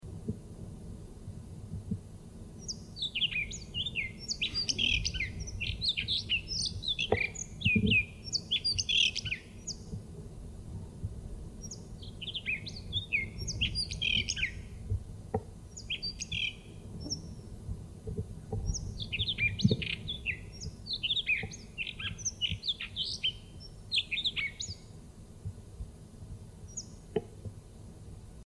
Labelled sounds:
Blue Rock Thrush (Monticola solitarius)
- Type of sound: song
- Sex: male
- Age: adult
- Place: Khavas Kuh, Yazd Province, Iran
- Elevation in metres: 1800
- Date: 2020-03-24 10:30